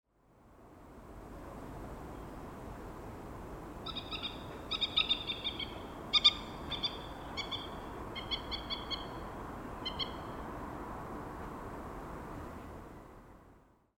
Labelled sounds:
Common Moorhen (Gallinula chloropus)
- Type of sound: nocturnal flight call
- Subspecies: chloropus
- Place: Tianlin Community, Shanghai, China
- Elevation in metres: 10
- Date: 2022-06-17 01:21